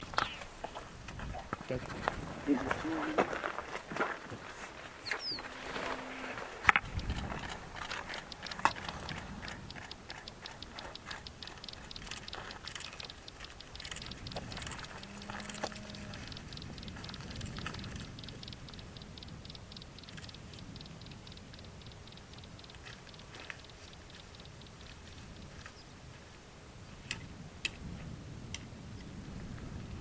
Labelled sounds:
Oriental Plover (Charadrius veredus)
- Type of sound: call, flight call
- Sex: male
- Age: adult
- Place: Bulgan, Ömnögovi, Mongolia
- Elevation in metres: 1400
- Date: 2017-05-22 05:00